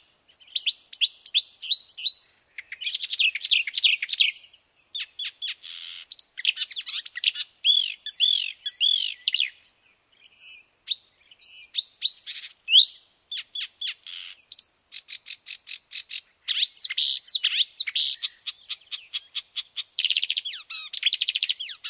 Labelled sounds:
Marsh Warbler (Acrocephalus palustris)